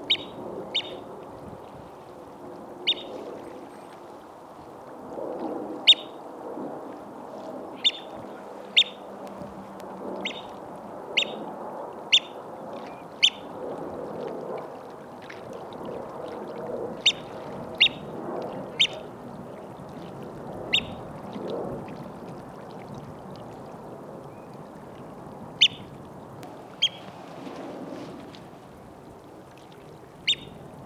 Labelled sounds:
Eurasian Oystercatcher (Haematopus ostralegus)
- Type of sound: call